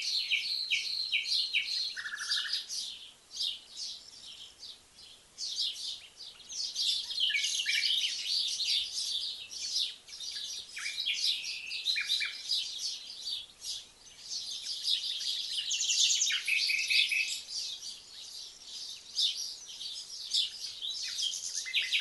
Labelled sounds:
House Sparrow (Passer domesticus)